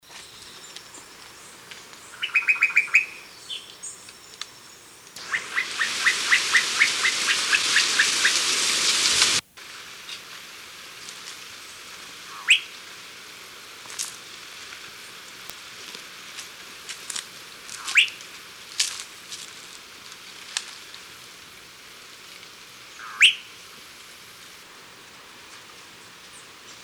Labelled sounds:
Whiskered Wren (Pheugopedius mystacalis)
- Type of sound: song
- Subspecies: mystacalis
- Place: AM Ecuador Pichincha: km 3 Tandayapa-Nono road
- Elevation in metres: 1500
- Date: 1993-09-22